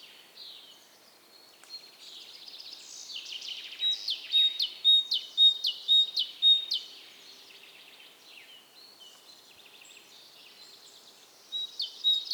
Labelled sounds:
Great Tit (Parus major)
- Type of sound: song